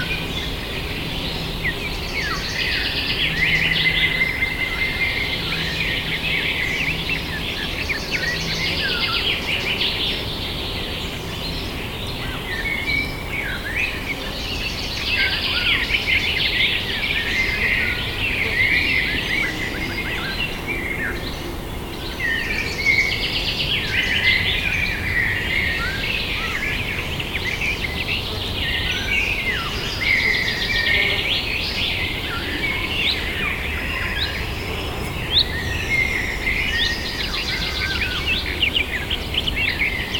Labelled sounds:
Eurasian Golden Oriole (Oriolus oriolus)
- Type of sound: song